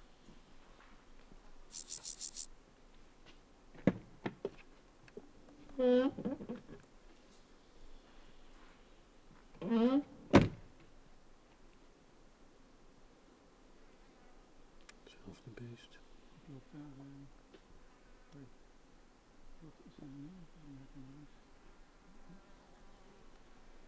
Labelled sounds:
Heath Grasshopper (Chorthippus vagans)
- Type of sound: calling song